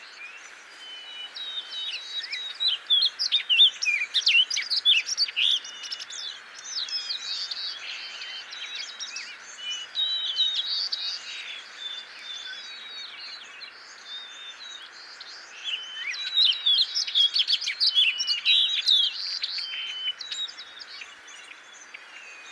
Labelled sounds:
Orchard Oriole (Icterus spurius)
- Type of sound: song